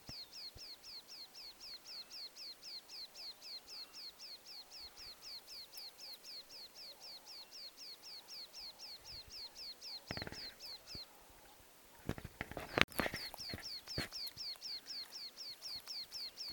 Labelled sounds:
Rufous-eared Warbler (Malcorus pectoralis)
- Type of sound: call